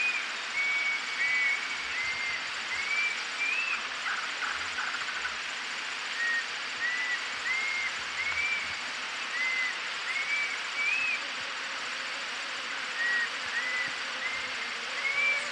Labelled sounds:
Cinnamon Attila (Attila cinnamomeus)
- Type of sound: song